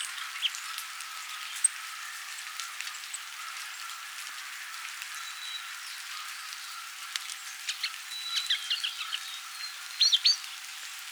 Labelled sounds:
Harris's Sparrow (Zonotrichia querula)
- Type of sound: call
- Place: ESE Anderson, TX, United States
- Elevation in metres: 115
- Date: 2011-12-26 09:35
- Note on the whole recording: Natural vocalizations from birds near bird feeders in company of other Zonotrichia in hedgerow. Song phrases not from this species, otherwise, descending 'seeu', loud 'wi-di wi-di', 'chew-chew-chew' and Turdus-like 'jeeu jeeu jeeu' calls from this species. Edited to remove competing (and confusing) vocalizations from other Zonotrichia. Vocalizations given from a single bird perched about 3-5m up in small tree; appeared to be a first-year. Light rain falling